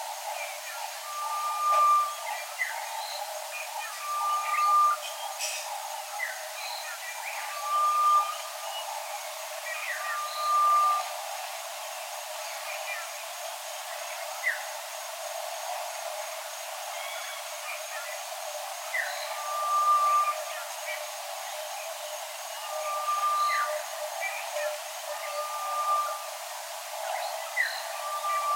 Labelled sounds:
Grey-headed Bushshrike (Malaconotus blanchoti)
- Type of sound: call